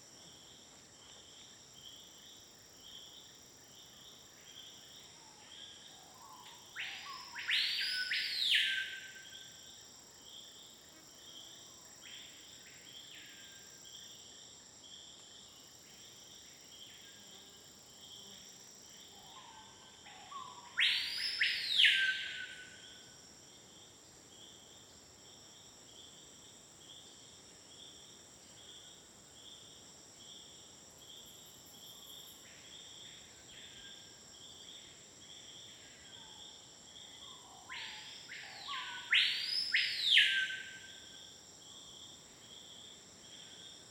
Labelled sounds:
Screaming Piha (Lipaugus vociferans)
- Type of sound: song